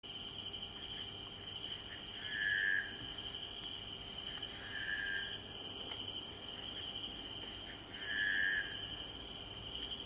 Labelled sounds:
Brubru (Nilaus afer)
- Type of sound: song
- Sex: male
- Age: adult
- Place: Dududu (near Emahlathini), Ugu District Municipality, KwaZulu-Natal, South Africa
- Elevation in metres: 240
- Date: 2023-12-20 09:00